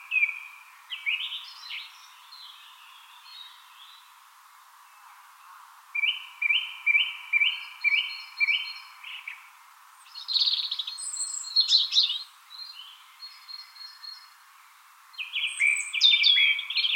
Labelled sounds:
Song Thrush (Turdus philomelos)
- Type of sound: song